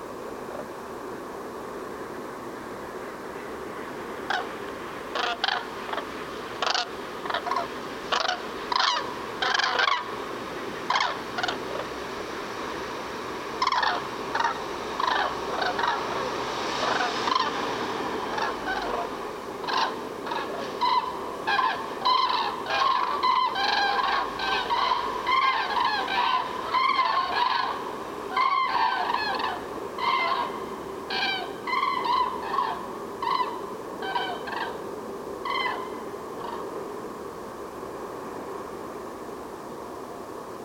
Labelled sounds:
Common Crane (Grus grus)
- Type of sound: nocturnal flight call